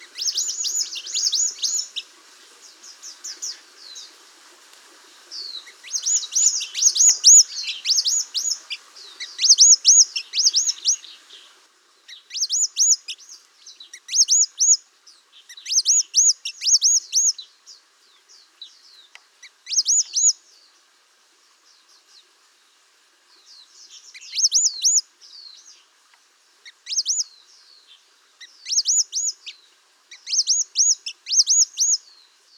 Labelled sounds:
Grey-chinned Minivet (Pericrocotus solaris)
- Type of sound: call
- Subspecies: griseogularis
- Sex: female, male
- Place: Pak Sha O, Sai Kung District, New Territories, Hong Kong, China
- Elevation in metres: 70
- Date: 2018-12-24 10:30
- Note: Evergreen broadleaf secondary forest edge. Normalised, 12dB HP 1kHz